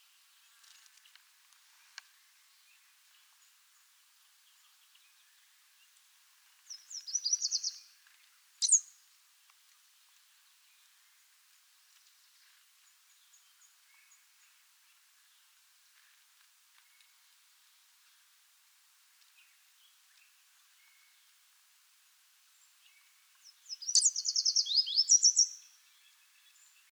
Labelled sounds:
Red Warbler (Cardellina rubra)
- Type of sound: call, song
- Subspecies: melanauris
- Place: Reserva de la Chara Pinta (Tufted Jay Preserve), Sinaloa, Mexico
- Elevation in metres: 2100
- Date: 2019-04-21 08:26